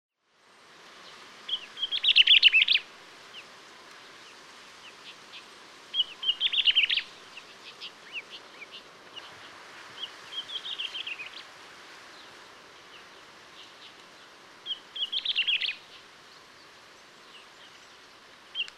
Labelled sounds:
Whistling Cisticola (Cisticola lateralis)
- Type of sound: call, song
- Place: Tujering, Gambia
- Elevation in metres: 20
- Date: 2018-06-19 16:15